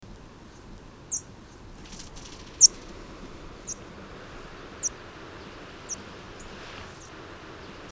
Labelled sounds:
Rufous-bellied Mountain Tanager (Pseudosaltator rufiventris)
- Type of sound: call
- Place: Middle Cerro Tunari, Cochabamba dept., Bolivia
- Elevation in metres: 3400
- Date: 2013-08-21 09:30
- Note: natural vocalization; a few calls given in flight as a bird left a large polylepis patch for a distant brushy slope